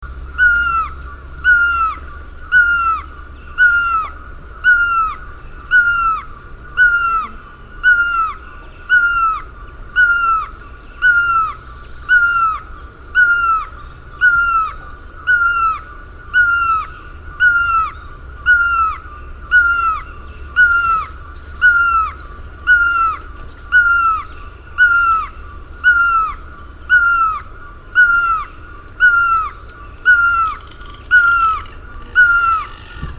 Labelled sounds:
Himalayaskjeggfugl (Megalaima virens)
- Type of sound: song
- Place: Shillong, Meghalaya, India
- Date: 2006-01-09